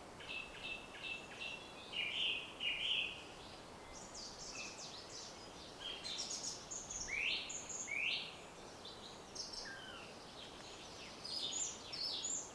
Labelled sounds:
Song Thrush (Turdus philomelos)
- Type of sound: song